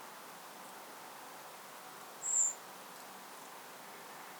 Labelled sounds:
Redwing (Turdus iliacus)
- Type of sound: flight call
- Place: Ida Gerhard, Netherlands
- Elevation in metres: 10
- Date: 2021-09-22 00:32